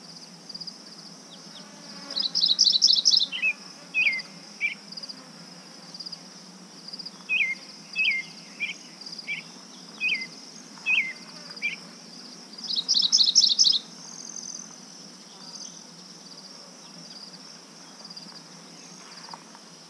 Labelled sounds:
MacGillivray's Warbler (Geothlypis tolmiei)
- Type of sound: song